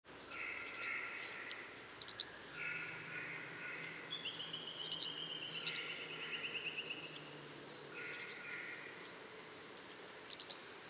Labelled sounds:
White-browed Scrubwren (Sericornis frontalis)
- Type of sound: call
- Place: Sherbrooke Forest, Belgrave, Victoria, Australia
- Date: 2012-01-01 12:25